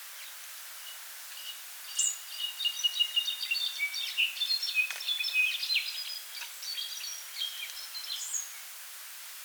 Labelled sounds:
Brown-backed Solitaire (Myadestes occidentalis)
- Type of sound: song
- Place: Parque las maravillas, Ciudad de México, Mexico
- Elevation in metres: 3000
- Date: 2020-10-17 07:00